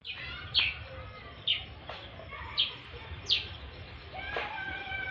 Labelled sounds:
Northern Grey-headed Sparrow (Passer griseus)
- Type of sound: call
- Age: adult
- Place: Tarakea, Rombo, Kilimanjaro Region, Tanzania
- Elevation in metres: 1600
- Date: 2021-02-15 18:07